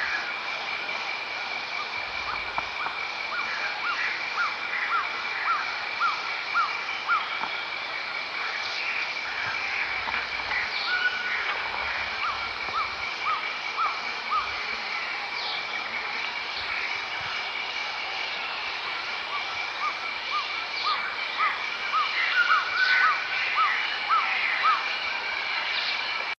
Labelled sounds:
Amazonian Trogon (Trogon ramonianus)
- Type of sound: song